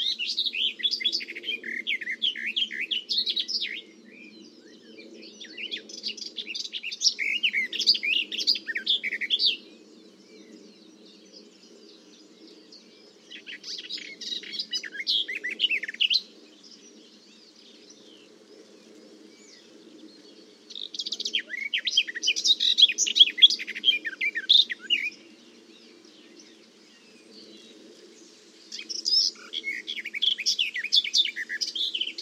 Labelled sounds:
Garden Warbler (Sylvia borin)
- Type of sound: song